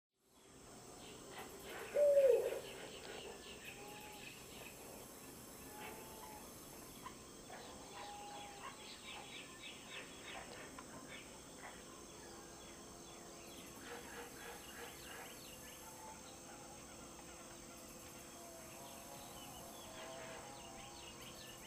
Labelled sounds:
Barred Owl (Strix varia)
- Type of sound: call
- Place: River Lakes Conservation Area near Viera, Brevard Co, Florida, United States
- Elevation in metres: 0
- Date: 2018-05-31 07:54